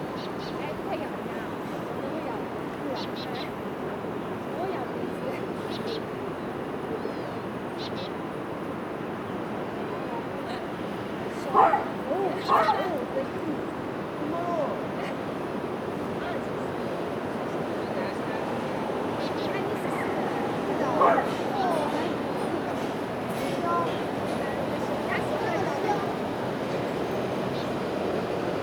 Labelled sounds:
Eurasian Tree Sparrow (Passer montanus)
- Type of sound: call